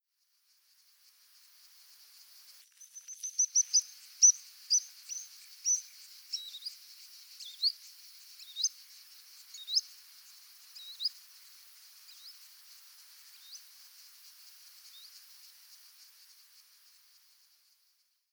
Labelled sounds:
Green Sandpiper (Tringa ochropus)
- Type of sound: alarm call, flight call
- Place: Achaia, Western Greece, Peloponnisos Dytiki Ellada ke Ionio, Greece
- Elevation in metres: 0
- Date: 2017-08-03 08:41